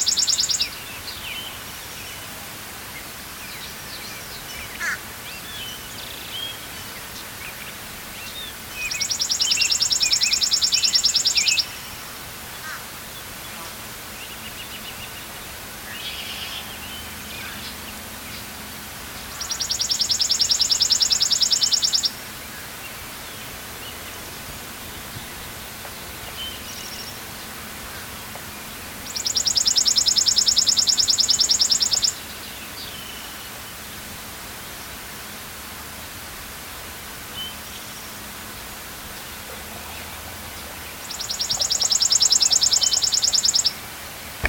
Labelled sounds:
Chipping Sparrow (Spizella passerina)
- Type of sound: song